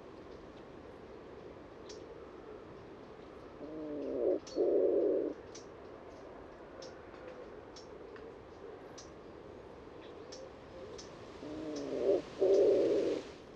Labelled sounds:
Common Wood Pigeon (Columba palumbus)
- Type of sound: song